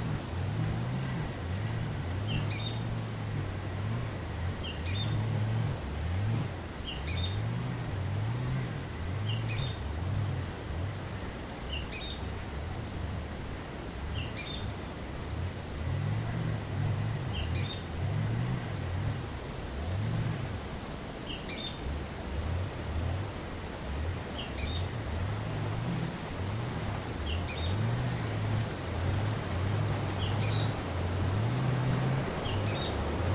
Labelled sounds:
Sooty-fronted Spinetail (Synallaxis frontalis)
- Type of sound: song